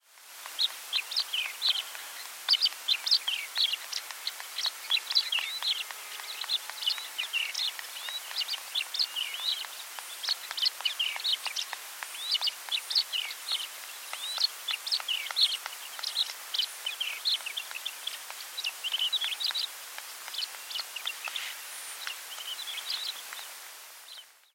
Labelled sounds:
Melodious Lark (Mirafra cheniana)
- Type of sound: song
- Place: Karoo Gariep Nature Reserve, Hanover, Northern Cape, South Africa
- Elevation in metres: 1300
- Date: 2020-10-16 09:15